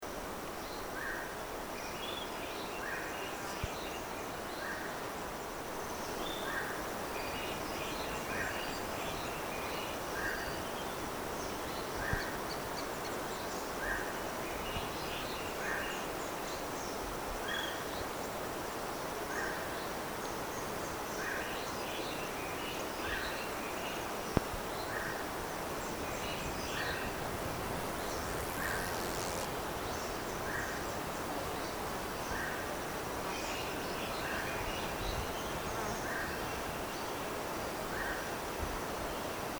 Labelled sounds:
Hooded Tinamou (Nothocercus nigrocapillus)
- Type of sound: song
- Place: El Incienso, Peru
- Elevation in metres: 2100
- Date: 2016-10-06 09:00